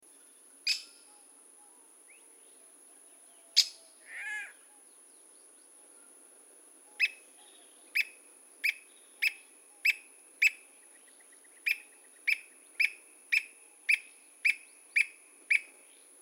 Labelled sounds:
Squirrel Cuckoo (Piaya cayana)
- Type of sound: call, song
- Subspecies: mexicana
- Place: Rancho Tierra Colorada, Mexico
- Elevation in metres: 800
- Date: 2021-09-21 07:30